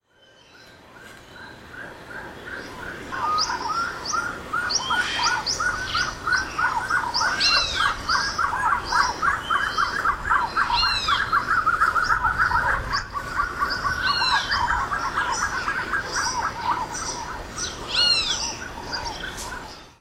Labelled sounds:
Two-banded Puffbird (Hypnelus bicinctus)
- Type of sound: song
- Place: Los Llanos, Apure, Venezuela
- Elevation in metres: 90
- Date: 2011-03-12 00:00